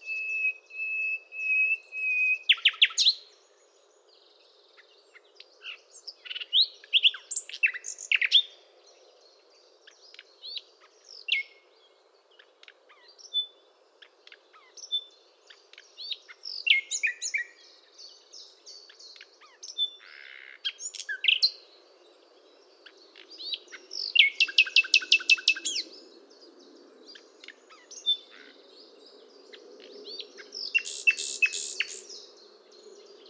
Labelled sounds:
Common Nightingale (Luscinia megarhynchos)
- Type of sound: song